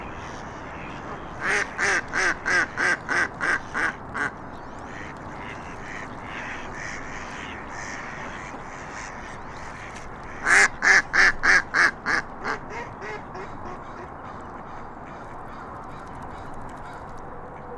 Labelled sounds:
Mallard (Anas platyrhynchos)
- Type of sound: call
- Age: adult
- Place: Burnaby Lake Regional Park, British Columbia, Canada
- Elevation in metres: 10
- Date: 2019-11-11 09:00